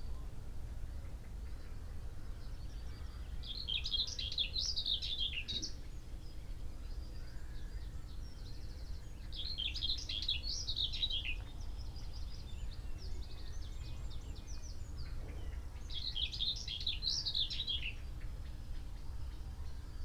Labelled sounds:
Common Whitethroat (Curruca communis)
- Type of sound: song